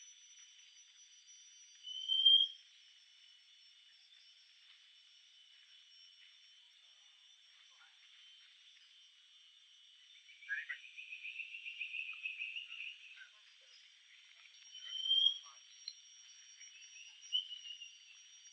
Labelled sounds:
Hairy-backed Bulbul (Tricholestes criniger)
- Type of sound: song
- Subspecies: criniger
- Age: adult
- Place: Panti Bird Sanctuary, Johor, Malaysia
- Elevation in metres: 10
- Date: 2023-06-11 09:00